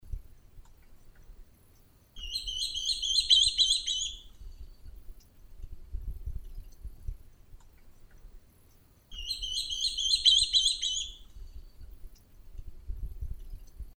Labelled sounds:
Swallow-tailed Kite (Elanoides forficatus)
- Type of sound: flight call
- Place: Florencia, Caquetá, Colombia
- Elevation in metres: 750
- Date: 2020-06-16 12:00
- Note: grupos 25 sobrevolando